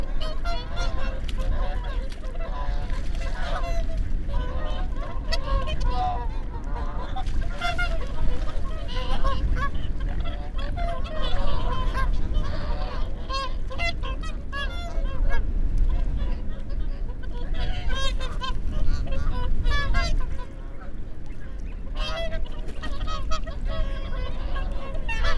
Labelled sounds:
Whooper Swan (Cygnus cygnus)
- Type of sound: call, flight call
- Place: Caerlaverock WWT, Dumfriesshire, Scotland, United Kingdom
- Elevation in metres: 10
- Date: 2022-01-29 14:05